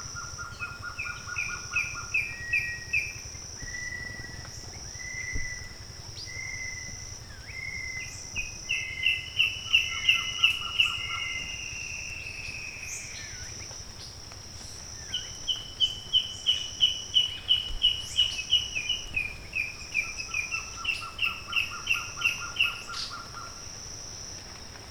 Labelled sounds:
Bamboo Antshrike (Cymbilaimus sanctaemariae)
- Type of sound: song